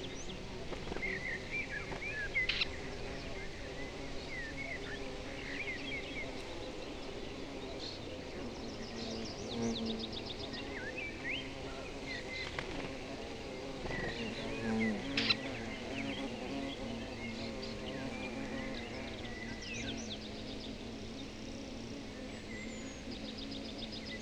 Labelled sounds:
Red-backed Shrike (Lanius collurio)
- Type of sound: song